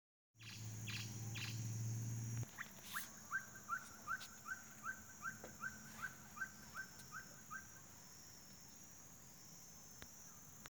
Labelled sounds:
Ferruginous Pygmy Owl (Glaucidium brasilianum)
- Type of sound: song
- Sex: male
- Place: Nuevo Urecho, Michoacán, Mexico
- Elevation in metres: 460
- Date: 2016-10-20 20:30